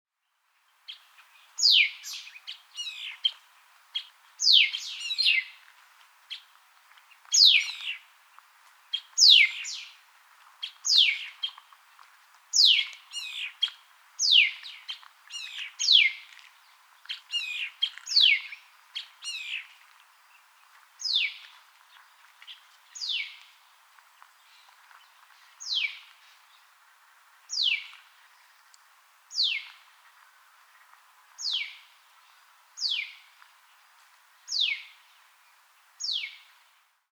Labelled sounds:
White-browed Laughingthrush (Pterorhinus sannio)
- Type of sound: call
- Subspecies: comis
- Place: Heilongtan Park, Lijiang, Yunnan, China
- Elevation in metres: 2400
- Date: 2021-07-09 07:30